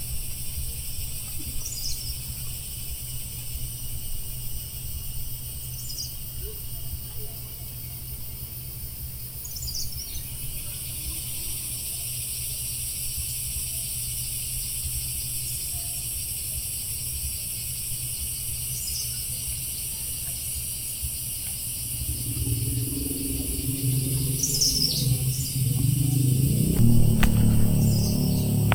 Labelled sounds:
Mountain Leaf Warbler (Phylloscopus trivirgatus)
- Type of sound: song